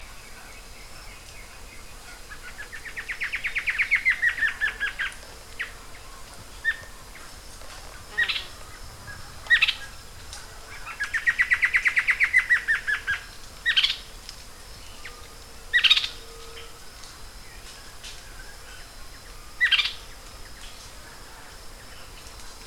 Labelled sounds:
Large-billed Antwren (Herpsilochmus longirostris)
- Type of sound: call, song
- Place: Pantanal, Pixaim area, Mato Grosso, Brazil
- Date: 2005-07-31 08:30
- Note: ID certainty 100%. (Archiv. tape 378 side B track 37 seq. A)